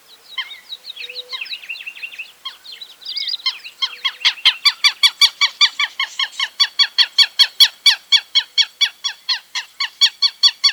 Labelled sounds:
Southern Lapwing (Vanellus chilensis)
- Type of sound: song
- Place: Caño Orosi, Finca Candalayes, Vereda Candalayes, Trinidad, Casanare, Colombia
- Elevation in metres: 180
- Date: 2012-07-21 09:00
- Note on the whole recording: Sabana.Reference:OHMJPLEB2